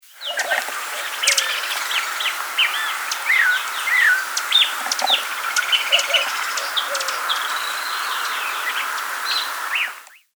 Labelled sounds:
Beautiful Sheartail (Calothorax pulcher)
- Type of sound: call
- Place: Monte Alban, Oaxaca, Mexico
- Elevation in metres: 1900
- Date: 2018-03-01 07:30